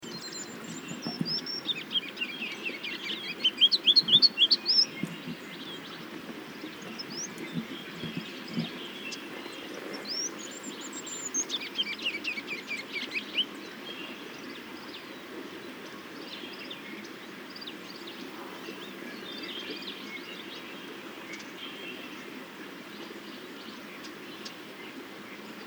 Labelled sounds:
Ruby-crowned Kinglet (Corthylio calendula)
- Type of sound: song
- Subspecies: calendula
- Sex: male
- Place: Deer Creek Hills Preserve, Sacramento County, California, United States
- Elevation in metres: 110
- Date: 2023-03-17 10:10
- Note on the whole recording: song type 27, the dialect type used only by RCKIs that breed in interior Alaska (see Pandolfino & Douglas 2022 JFO article)